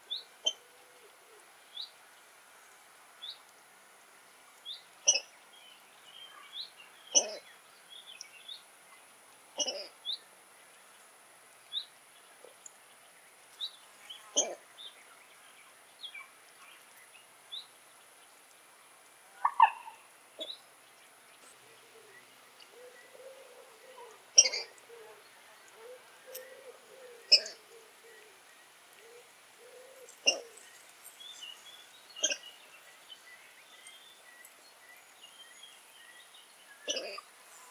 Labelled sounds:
Water Rail (Rallus aquaticus)
- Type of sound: call